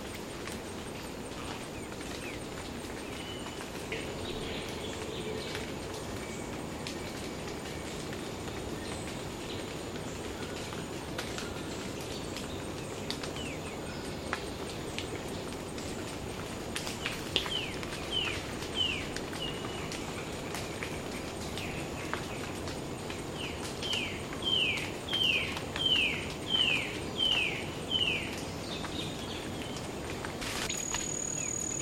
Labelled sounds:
Short-tailed Babbler (Pellorneum malaccense)